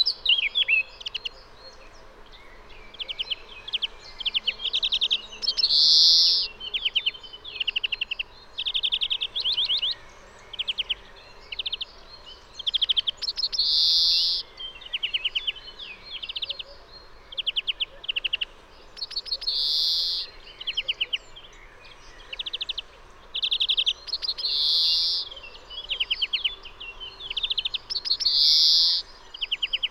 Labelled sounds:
European Greenfinch (Chloris chloris)
- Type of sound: song